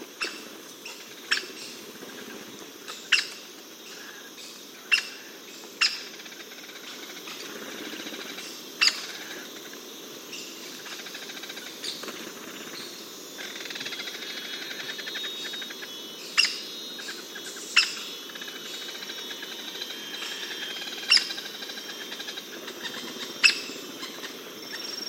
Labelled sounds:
Saffron Toucanet (Pteroglossus bailloni)
- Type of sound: call
- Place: Mata dos Caetés, Vargem Alta, Espírito Santo, Brazil
- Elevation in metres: 1200
- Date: 2017-03-22 08:30